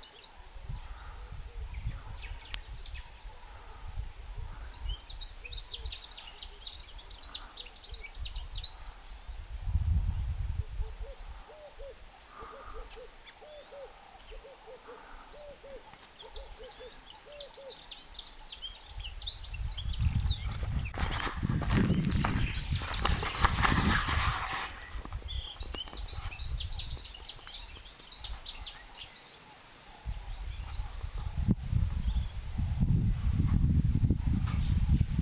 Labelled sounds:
Cape Canary (Serinus canicollis)
- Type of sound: song